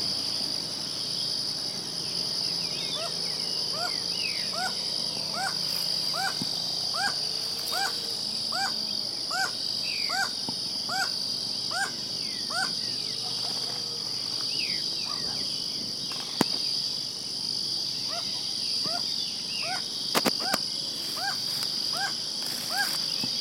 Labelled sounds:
Chestnut-tipped Toucanet (Aulacorhynchus derbianus)
- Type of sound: call